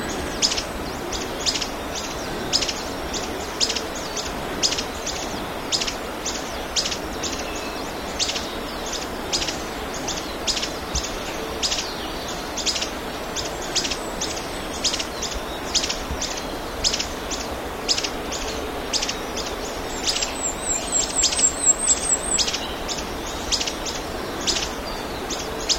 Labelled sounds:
White-throated Tyrannulet (Mecocerculus leucophrys)
- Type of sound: dawnsong